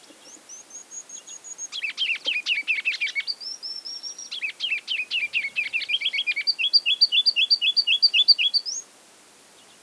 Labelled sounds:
Ruby-crowned Kinglet (Corthylio calendula)
- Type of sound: song
- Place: Upper Atigun River shrub patch, United States
- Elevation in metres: 1000
- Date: 2022-05-15 09:00